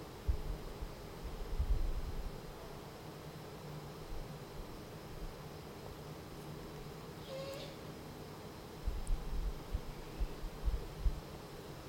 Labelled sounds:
Great Horned Owl (Bubo virginianus)